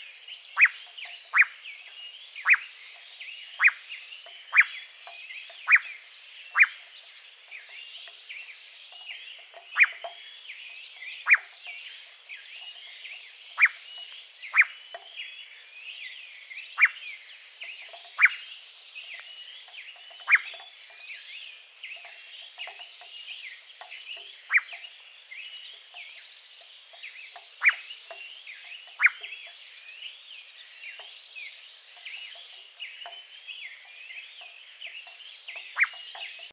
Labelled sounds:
Mexican Whip-poor-will (Antrostomus arizonae)
- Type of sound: call